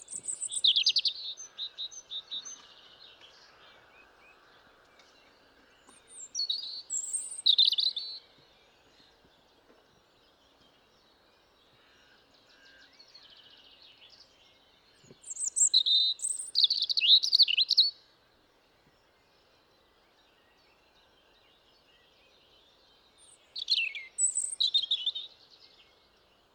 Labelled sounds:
European Robin (Erithacus rubecula)
- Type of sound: song
- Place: Arrondissement de Nantes (near La Chapelle-sur-Erdre), Loire-Atlantique, Pays de la Loire, France
- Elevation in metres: 20
- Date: 2022-05-04 07:04